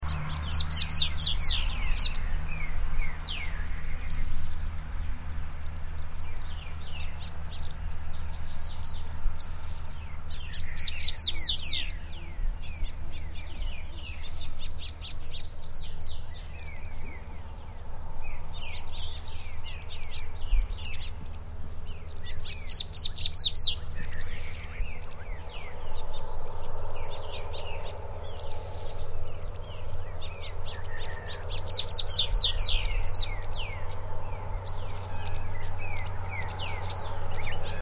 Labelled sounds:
Drab Seedeater (Sporophila simplex)
- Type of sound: song
- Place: Jaen km 4, Amazonas, Peru
- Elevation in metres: 700
- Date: 2008-11-04 10:45